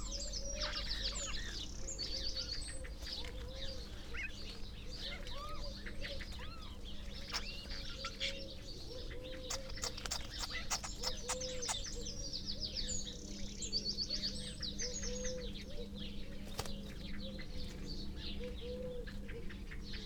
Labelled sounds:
Common Starling (Sturnus vulgaris)